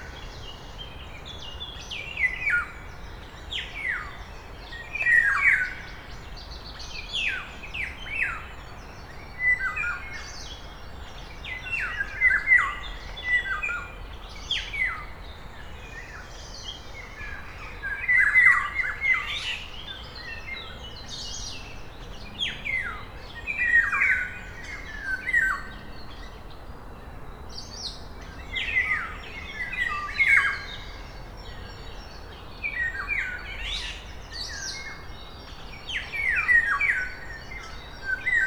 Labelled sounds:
Eurasian Golden Oriole (Oriolus oriolus)